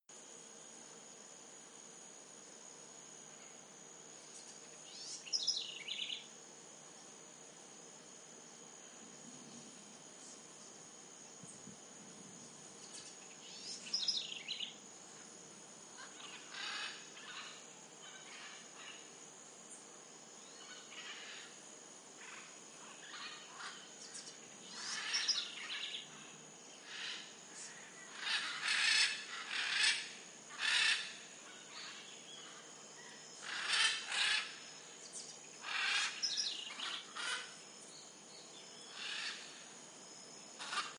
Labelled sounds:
House Wren (Troglodytes aedon)
- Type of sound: song
- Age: adult
- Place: Qta. San Onofre, urb. San Luis, mun. Baruta, Ccs, Miranda, Venezuela
- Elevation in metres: 950
- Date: 2019-11-02 17:51